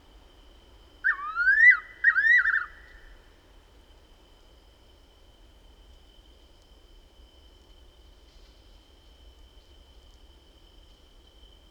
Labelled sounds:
Fiery-necked Nightjar (Caprimulgus pectoralis)
- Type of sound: song